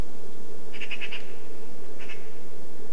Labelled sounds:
Eurasian Magpie (Pica pica)
- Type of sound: call
- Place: Beaumont-lès-Valence, Drôme, Auvergne-Rhône-Alpes, France
- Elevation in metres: 150
- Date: 2020-04-04 22:27